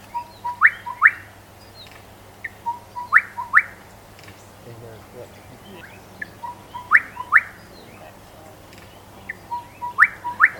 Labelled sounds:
Gorgeous Bushshrike (Telophorus viridis)
- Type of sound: song
- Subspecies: quadricolor
- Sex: male
- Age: adult
- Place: Hluhluwe, North Uthungulu, KwaZulu-Natal, South Africa
- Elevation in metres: 60
- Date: 2019-12-11 15:30
- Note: A male plumaged bird calling incessantly from within a dense thicket